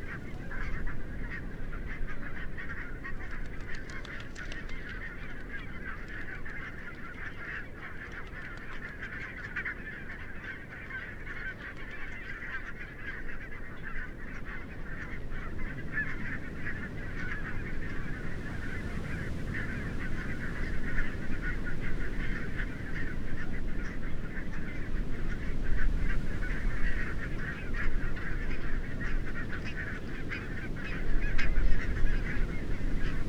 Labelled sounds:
Barnacle Goose (Branta leucopsis)